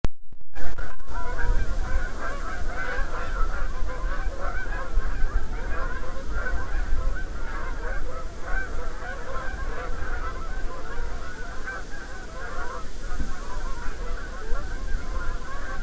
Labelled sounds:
Canada Goose (Branta canadensis)
- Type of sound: call, flight call
- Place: Suffolk Coastal District, Suffolk, England, United Kingdom
- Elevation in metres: 0
- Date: 2014-11-13 08:51